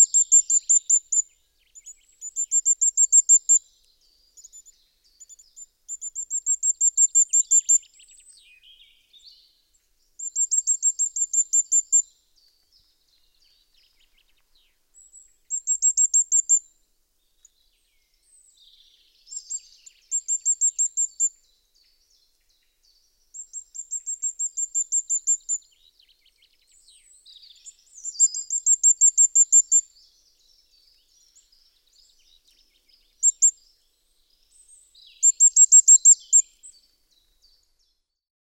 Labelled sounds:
Common Firecrest (Regulus ignicapilla)
- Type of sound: call